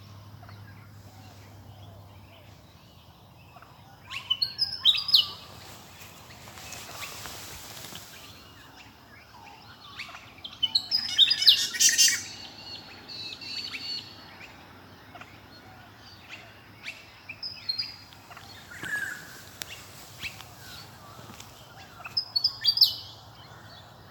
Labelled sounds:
Spangled Drongo (Dicrurus bracteatus)
- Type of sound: song